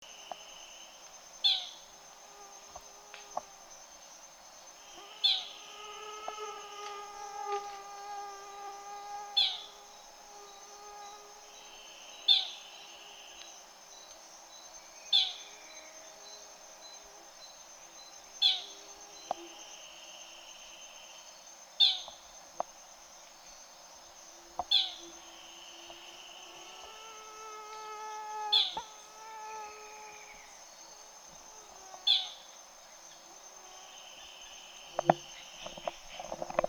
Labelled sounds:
Kinglet Manakin (Machaeropterus regulus)
- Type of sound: song
- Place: Sucupira - Santa Cruz Cabrália, Bahia, Brazil
- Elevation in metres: 80
- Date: 2013-10-17 07:00
- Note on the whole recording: FCF01058 - Fonoteca Casa da Floresta